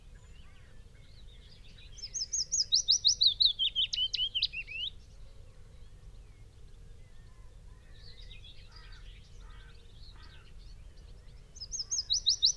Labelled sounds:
Willow Warbler (Phylloscopus trochilus)
- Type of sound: song
- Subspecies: trochilus
- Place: Ryedale District, (near Helperthorpe), North Yorkshire, England, United Kingdom
- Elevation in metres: 80
- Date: 2020-05-07 05:40